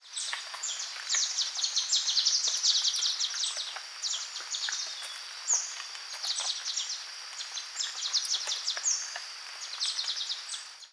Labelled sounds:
Buru White-eye (Zosterops buruensis)
- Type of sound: call
- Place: Wamlana Logging Road, Buru, Indonesia
- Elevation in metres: 950
- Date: 2017-05-27 11:30